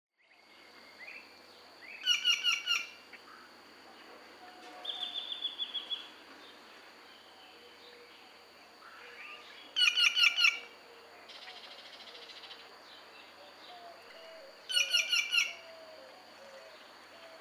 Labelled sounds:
Green Jay (Cyanocorax luxuosus)
- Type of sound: call
- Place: San Ygnacio, Zapata Co, Texas, United States
- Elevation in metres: 90
- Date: 2015-05-08 11:35